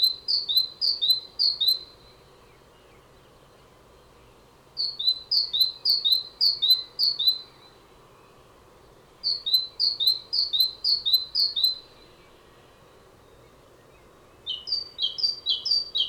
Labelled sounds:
Great Tit (Parus major)
- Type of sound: call